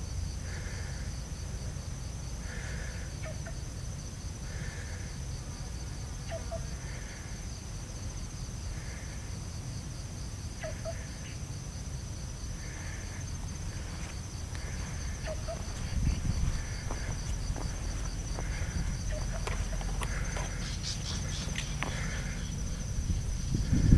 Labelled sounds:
Philippine Coucal (Centropus viridis)